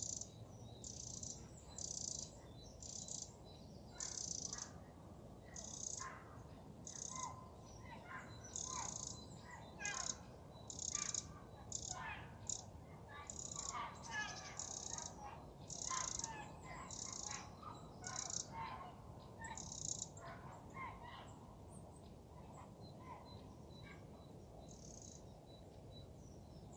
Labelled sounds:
Eurasian Wren (Troglodytes troglodytes)
- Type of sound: alarm call